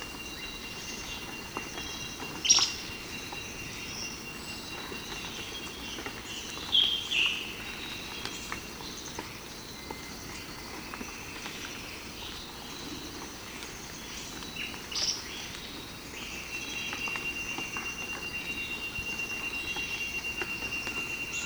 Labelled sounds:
Ochre-breasted Foliage-gleaner (Anabacerthia lichtensteini)
- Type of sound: call